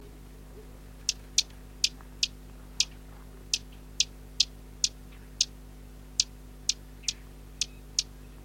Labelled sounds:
Dusky Warbler (Phylloscopus fuscatus)
- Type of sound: call
- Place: Bulgan, Ömnögovi, Mongolia
- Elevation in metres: 1400
- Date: 2017-05-23 06:00